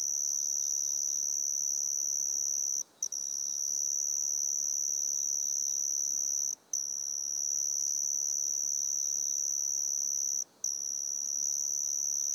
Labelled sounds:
Polionemobius taprobanense
- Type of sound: calling song